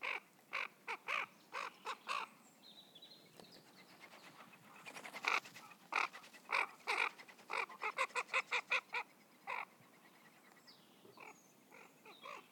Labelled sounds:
Common Goldeneye (Bucephala clangula)
- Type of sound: flight call